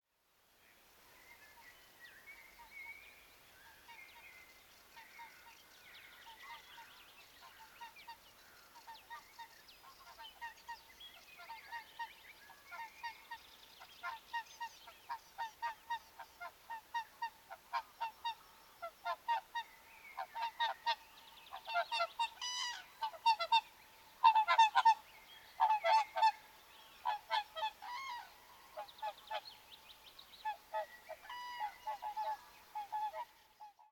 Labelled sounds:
Whooper Swan (Cygnus cygnus)
- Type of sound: flight call
- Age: adult
- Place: Skåraviken, Nyköping Municipality, Södermanlands län, Sweden
- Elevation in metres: 20
- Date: 2022-06-07
- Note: Como curiosidad en el minuto 0,22 se oye una vocalización de grulla con lo que podemos comparar las llamadas de ambas especies. grabado en un bosquete en una zona abierta cerca de una gran laguna